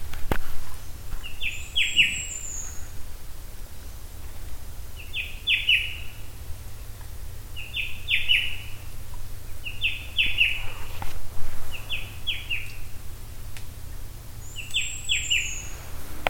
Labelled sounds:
Blyth's Shrike-babbler (Pteruthius aeralatus)
- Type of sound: song
- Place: Mt Kinabalu Nr Park HQ Sabah, Malaysia
- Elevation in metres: 1600
- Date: 2019-04-03 07:00